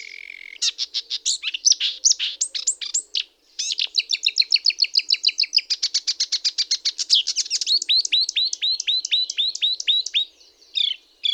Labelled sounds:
Marsh Warbler (Acrocephalus palustris)
- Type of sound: song